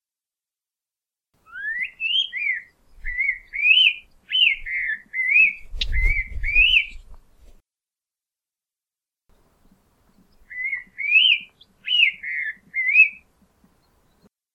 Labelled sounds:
Plain Laughingthrush (Pterorhinus davidi)
- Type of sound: song
- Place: Baiwangshan, Haidian, Beijing, China
- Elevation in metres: 150
- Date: 2012-09-22 10:45